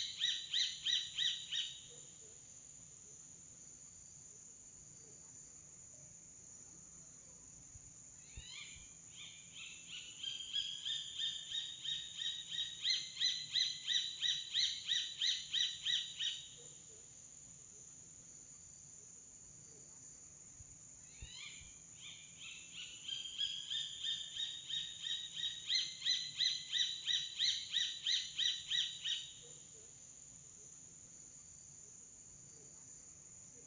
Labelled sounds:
Roadside Hawk (Rupornis magnirostris)
- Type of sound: call